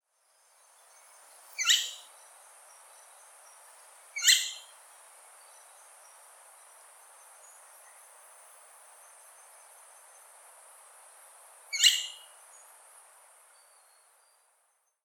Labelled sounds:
Checker-throated Woodpecker (Chrysophlegma mentale)
- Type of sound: call
- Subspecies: humii
- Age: adult
- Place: Gohtong Jaya, Pahang, Malaysia
- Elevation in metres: 950
- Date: 2024-01-17 09:30